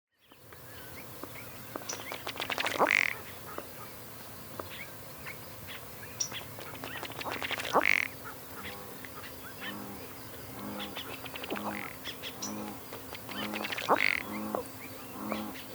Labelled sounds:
Ruddy Duck (Oxyura jamaicensis)
- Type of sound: bubble display, call
- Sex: female, male
- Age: adult
- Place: Otay Lakes, San Diego Co., California, United States
- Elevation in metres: 140
- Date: 2021-07-25 05:43
- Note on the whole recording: a male displaying, female made persistent faint calls to young & high-pitched calls to ward off male